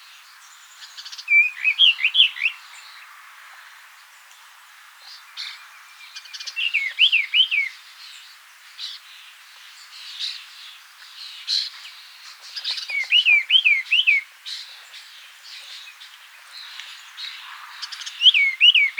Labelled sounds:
Western Orphean Warbler (Curruca hortensis)
- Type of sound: song
- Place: Poussan, Hérault, Occitanie, France
- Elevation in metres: 50
- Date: 2017-05-25 17:00